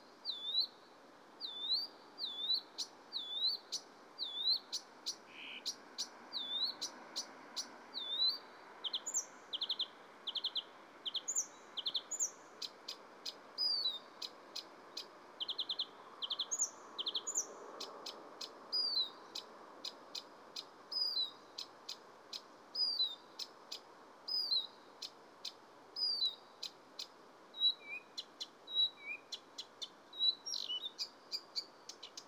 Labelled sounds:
Blyth's Reed Warbler (Acrocephalus dumetorum)
- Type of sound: song